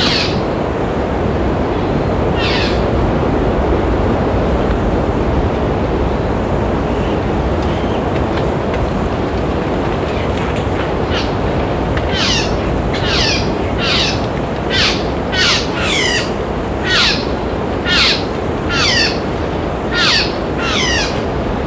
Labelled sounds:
Pitcairn Reed Warbler (Acrocephalus vaughani)
- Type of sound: song